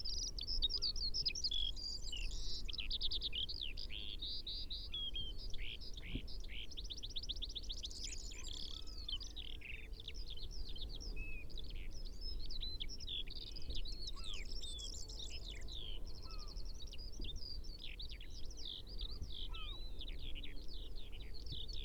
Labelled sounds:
Eurasian Skylark (Alauda arvensis)
- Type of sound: song